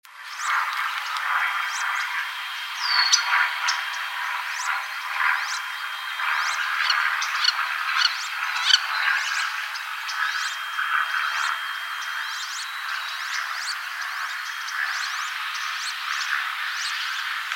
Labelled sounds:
Wood Duck (Aix sponsa)
- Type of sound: call
- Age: adult
- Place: Whitaker Ponds Nature Park, Portland, Multnomah County, Oregon, United States
- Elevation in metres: 0
- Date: 2019-04-21 14:39